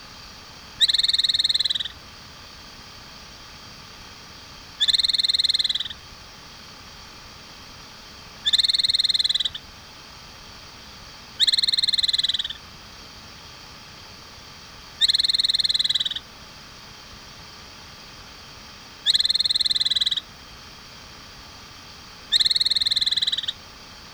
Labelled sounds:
Merida Tapaculo (Scytalopus meridanus)
- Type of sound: song